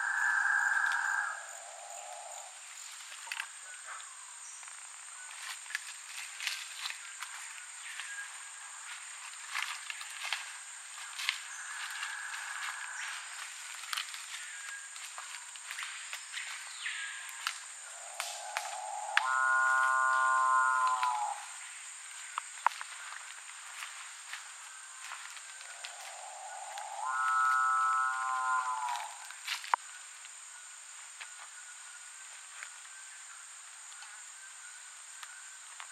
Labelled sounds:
Capuchinbird (Perissocephalus tricolor)
- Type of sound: call